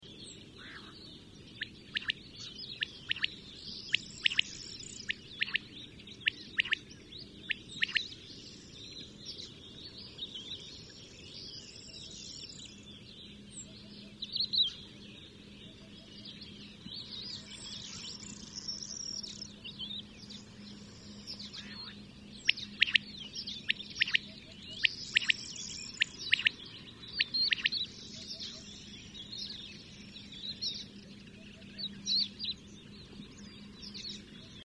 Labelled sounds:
Common Quail (Coturnix coturnix)
- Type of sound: song
- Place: El Soleràs, Les Garrigues, Catalunya, Spain
- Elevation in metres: 380
- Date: 2022-04-15 10:00